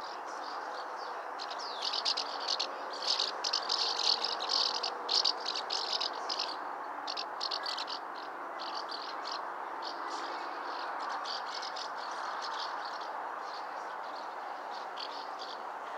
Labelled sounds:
Common House Martin (Delichon urbicum)
- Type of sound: flight call